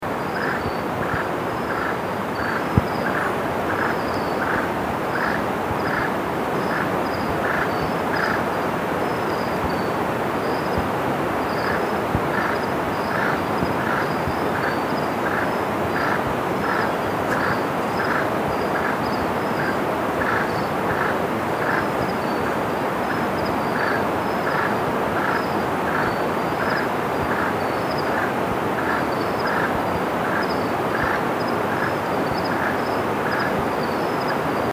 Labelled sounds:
Yellow-browed Toucanet (Aulacorhynchus huallagae)
- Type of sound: song
- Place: el Orfedon, rio Huabayacu, San Martin, Peru
- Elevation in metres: 2380
- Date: 2013-07-05 10:00